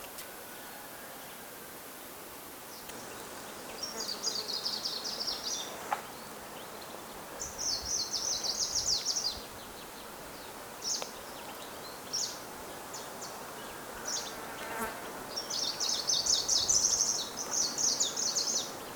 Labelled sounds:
Greenish Warbler (Phylloscopus trochiloides)